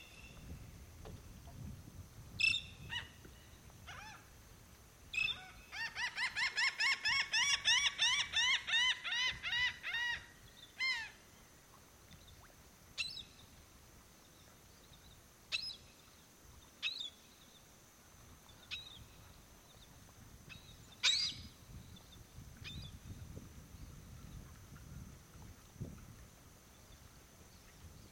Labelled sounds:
Laughing Gull (Leucophaeus atricilla)
- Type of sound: call
- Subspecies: megalopterus
- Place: Savannah, Chatham, Georgia, United States
- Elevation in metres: 1
- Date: 2013-08-11 07:00
- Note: Recording volume boosted slightly. Early morning flight of several birds from apparent roost. Several were vocalizing in the air